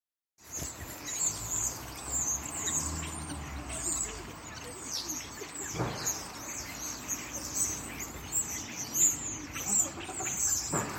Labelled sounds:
Common Starling (Sturnus vulgaris)
- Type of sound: song
- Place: Great Britain (near Cambridge), Cambridgeshire, England, United Kingdom
- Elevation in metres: 20
- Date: 2020-11-28 14:00